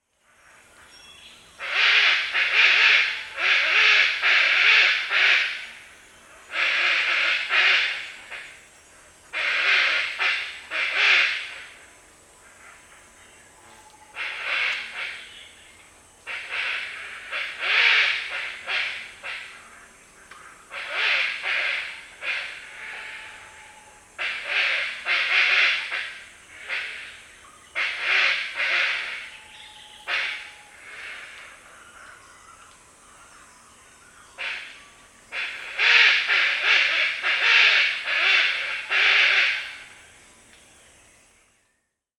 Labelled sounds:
Black Hornbill (Anthracoceros malayanus)
- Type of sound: call
- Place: Lower Kinabatangan River, Sabah, Borneo, Malaysia
- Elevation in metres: 20
- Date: 2015-07-22 08:00